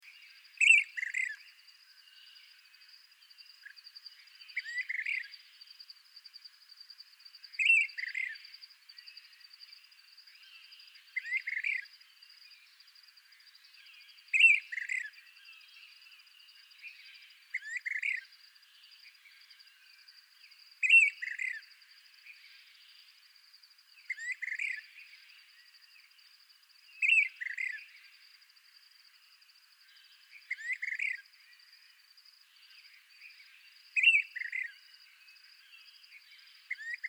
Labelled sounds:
Brown-crested Flycatcher (Myiarchus tyrannulus)
- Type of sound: dawn song
- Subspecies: magister
- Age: adult
- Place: Lower Eagle Creek, Greenlee County, Arizona, United States
- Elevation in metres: 1100
- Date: 2020-05-29 04:22
- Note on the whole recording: singing from mesquites on the canyon slope above the riparian